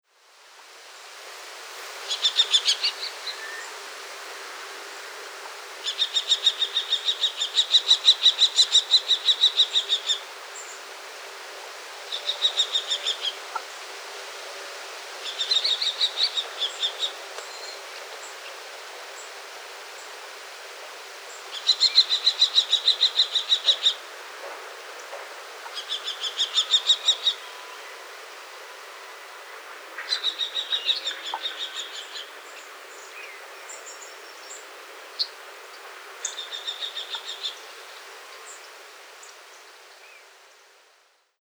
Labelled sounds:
Common Kestrel (Falco tinnunculus)
- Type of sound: call
- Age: juvenile
- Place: Naturpark Stromberg-Heuchelberg, Baden-Württemberg, Germany
- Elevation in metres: 220
- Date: 2014-07-30
- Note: Perched on top of a high tree, surrounded by farmland. Afternoon, windy, sunny